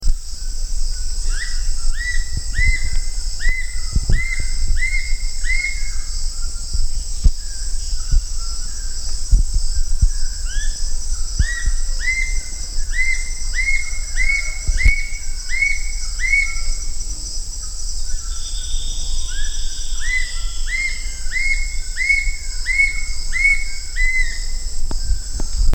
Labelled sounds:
White-eyed Attila (Attila bolivianus)
- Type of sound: song
- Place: Amazon Manu Lodge, Peru
- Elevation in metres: 280
- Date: 2003-09-16 16:00